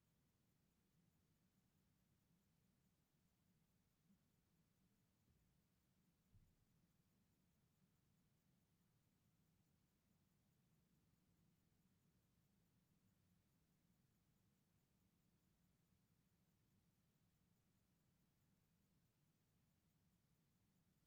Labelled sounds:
Pholidoptera littoralis
- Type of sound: calling song